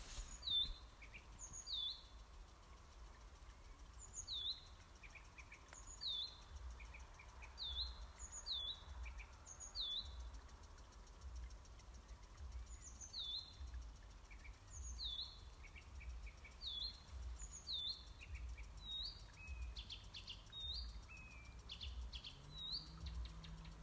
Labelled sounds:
Blyth's Reed Warbler (Acrocephalus dumetorum)
- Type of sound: song
- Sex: male
- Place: Mölarp, Tranås, Sweden
- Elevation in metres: 160
- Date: 2020-06-13 22:10